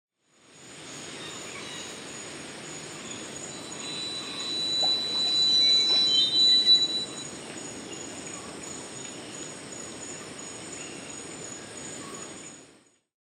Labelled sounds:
Glossy-mantled Manucode (Manucodia ater)
- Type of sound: song
- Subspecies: ater
- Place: Warador River, Batanta, West Papua, Indonesia
- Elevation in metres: 20
- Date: 2019-08-19 09:30